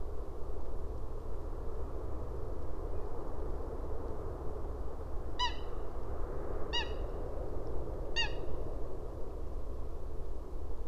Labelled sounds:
Eurasian Coot (Fulica atra)
- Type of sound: call, flight call
- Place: Tacumshin Lake (East End), County Wexford, Ireland
- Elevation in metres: 0
- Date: 2023-01-29 04:30
- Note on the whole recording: Passing flight call